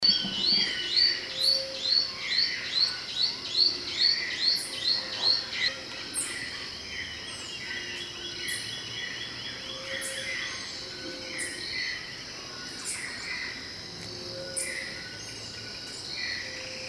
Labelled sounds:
Plain-throated Antwren (Isleria hauxwelli)
- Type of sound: song
- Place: Serra dos Carajás. Grota Funda road, Brazil
- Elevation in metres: 240
- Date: 2005-10-15 07:15
- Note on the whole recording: terra firme forest - high up